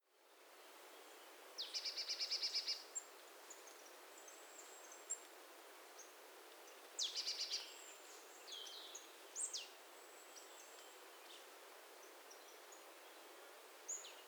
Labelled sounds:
Marsh Tit (Poecile palustris)
- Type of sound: call
- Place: Gmina Uście Gorlickie (near Wysowa-Zdrój), gorlicki, Małopolskie, Poland
- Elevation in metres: 650
- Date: 2020-07-15 09:00